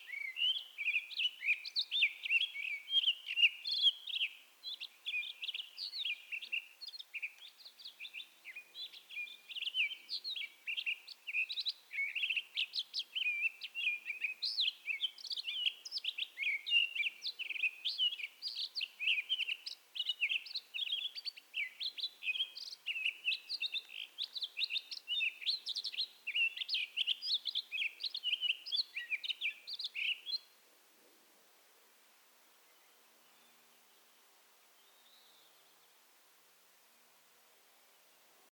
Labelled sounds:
Townsend's Solitaire (Myadestes townsendi)
- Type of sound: song